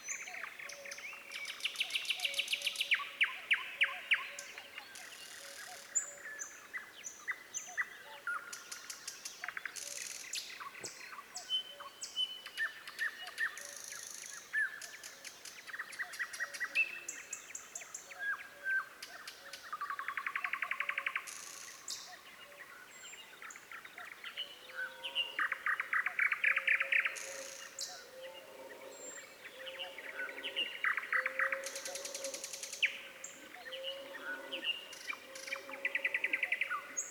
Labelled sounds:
Thrush Nightingale (Luscinia luscinia)
- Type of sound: song